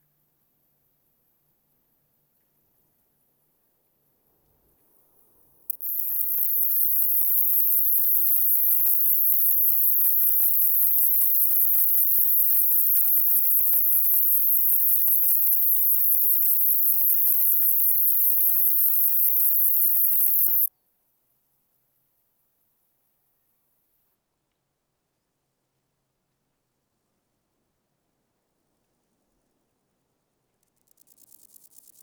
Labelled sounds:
Fat-bellied Saddle Bush-cricket (Pycnogaster jugicola)
- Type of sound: calling song